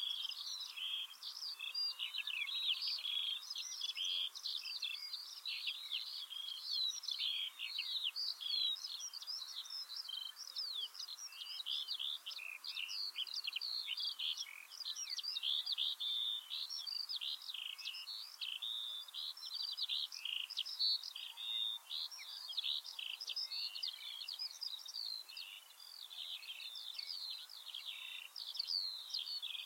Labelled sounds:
Eurasian Skylark (Alauda arvensis)